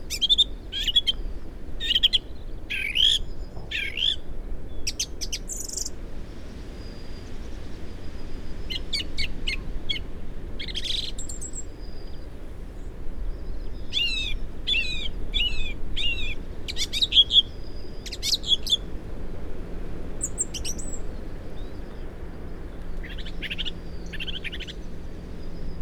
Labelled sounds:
Song Thrush (Turdus philomelos)
- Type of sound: song